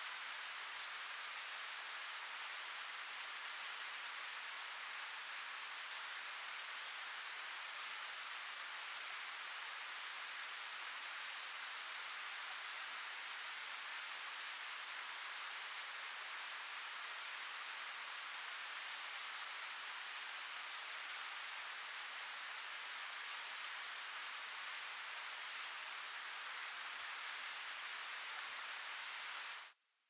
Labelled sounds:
Green-and-black Fruiteater (Pipreola riefferii)
- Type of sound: song